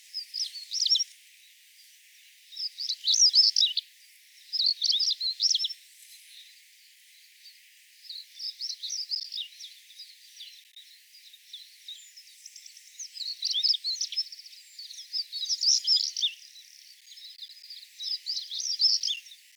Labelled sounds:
European Stonechat (Saxicola rubicola)
- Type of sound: song
- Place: Maarssen, Maarssen, Utrecht, Netherlands
- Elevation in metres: 0
- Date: 2016-04-01 14:19